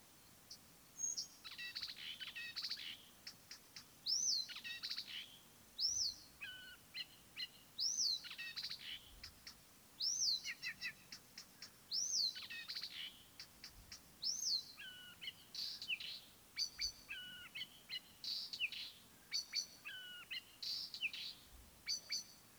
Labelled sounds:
Blyth's Reed Warbler (Acrocephalus dumetorum)
- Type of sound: song